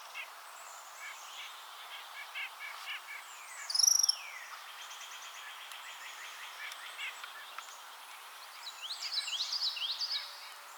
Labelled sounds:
Tropical Kingbird (Tyrannus melancholicus)
- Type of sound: call
- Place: Murphy-Hanrehan Park Reserve, pet trails, Scott County, Minnesota, United States
- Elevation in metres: 300
- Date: 2015-07-09 07:43